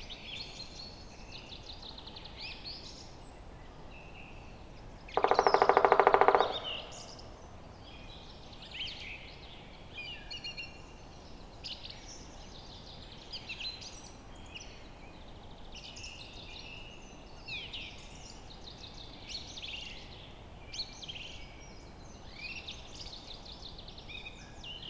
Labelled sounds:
Eurasian Three-toed Woodpecker (Picoides tridactylus)
- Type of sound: drumming